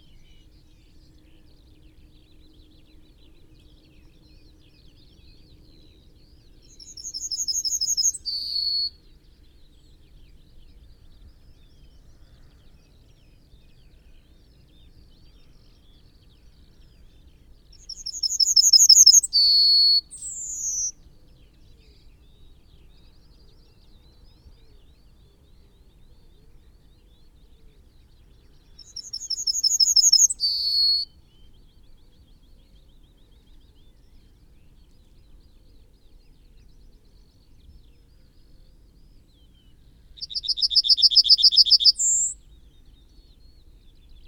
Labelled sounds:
Yellowhammer (Emberiza citrinella)
- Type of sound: song